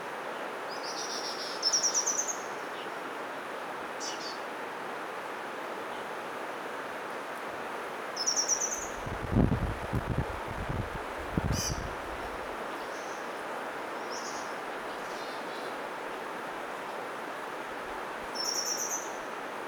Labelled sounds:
White-bellied Erpornis (Erpornis zantholeuca)
- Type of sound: song